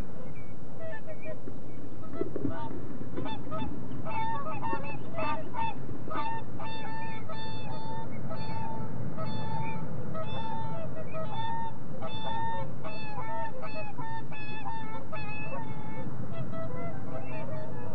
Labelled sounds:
Whooper Swan (Cygnus cygnus)
- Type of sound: call